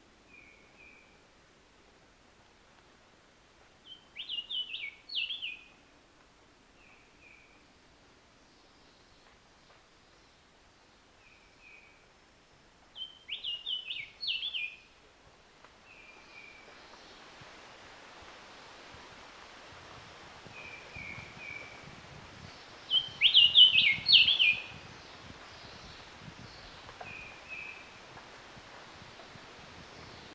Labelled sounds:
Rose-throated Tanager (Piranga roseogularis)
- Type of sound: song